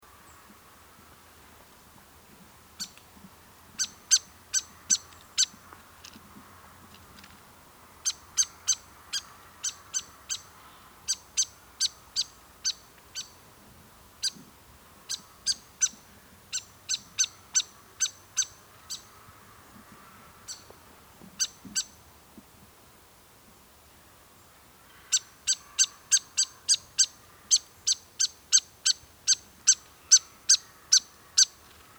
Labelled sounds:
Grey Fantail (Rhipidura albiscapa)
- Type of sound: call
- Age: adult
- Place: Sheffield, Kentish Council, Tasmania, Australia
- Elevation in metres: 260
- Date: 2020-06-10 09:00
- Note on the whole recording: Calling while moving back and forth as it foraged low in the undergrowth and bushes